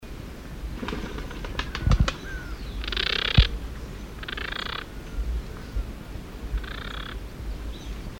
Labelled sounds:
Band-tailed Pigeon (Patagioenas fasciata)
- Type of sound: song, nuptial song
- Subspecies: albilinea
- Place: Loja: Celica mts.: w-slope between Celica and Guachanamá, Ecuador
- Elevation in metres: 2450
- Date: 1991-04-13 6:45